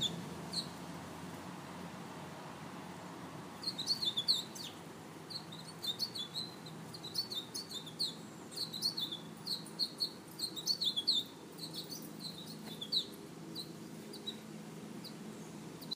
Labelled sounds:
House Finch (Haemorhous mexicanus)